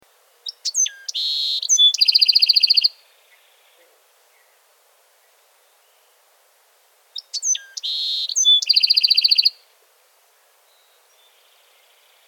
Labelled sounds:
Bewick's Wren (Thryomanes bewickii)
- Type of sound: song
- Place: United States Hovenweep Canyon, Montezuma County, Colorado, United States
- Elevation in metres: 2000
- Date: 2007-04-14 7:30